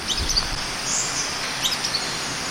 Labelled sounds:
Crimson-breasted Flowerpecker (Prionochilus percussus)
- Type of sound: call
- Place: Meru Valley, Ipoh, Kinta, Perak, Malaysia
- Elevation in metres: 80
- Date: 2013-08-30 07:00
- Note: Male, female and juvenile seen here eating fruits